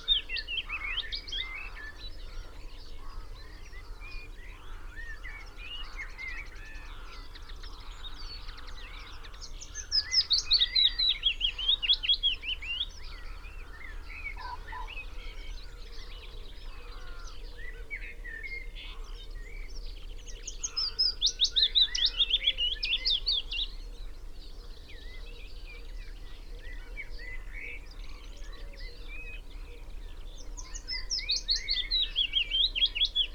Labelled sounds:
Willow Warbler (Phylloscopus trochilus)
- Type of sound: song